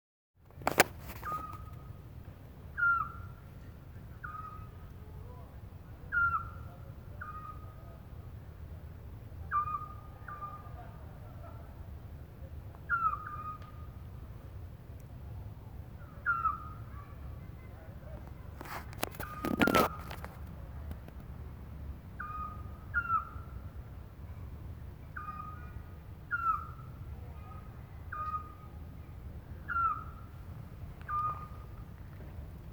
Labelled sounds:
Eurasian Scops Owl (Otus scops)
- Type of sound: call
- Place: Kentrikos Tomeas Athinon (near Zografou), Attica, Decentralized Administration of Attica, Greece
- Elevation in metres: 130
- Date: 2019-05-21 21:00
- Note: The recording at the edge of the park. This recording is of two owls calling to each other. At one point another distant Scops Owl is heard. The recording is unfiltered